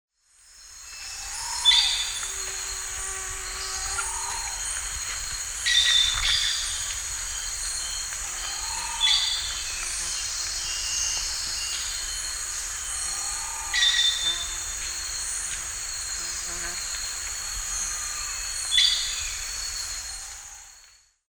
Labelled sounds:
Rose-faced Parrot (Pyrilia pulchra)
- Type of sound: call, song
- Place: Esmeraldas: Playa de Oro, village and vicinity, Río Santiago, Ecuador
- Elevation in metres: 150
- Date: 1999-07-25